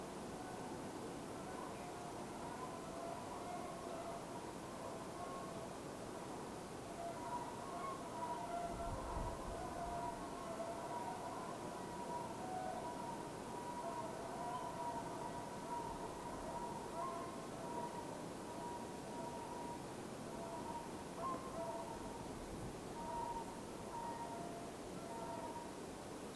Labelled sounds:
Whooper Swan (Cygnus cygnus)
- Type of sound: call, flight call, nocturnal flight call
- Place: Filey, North Yorkshire, England, United Kingdom
- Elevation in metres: 40
- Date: 2020-10-23 00:23